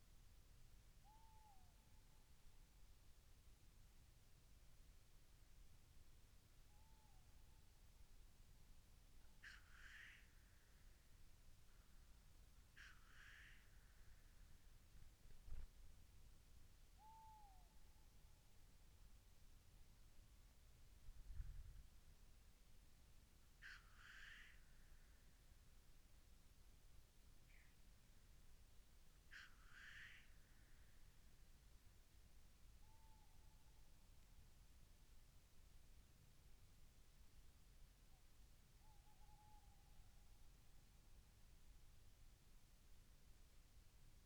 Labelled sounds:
Black Grouse (Lyrurus tetrix)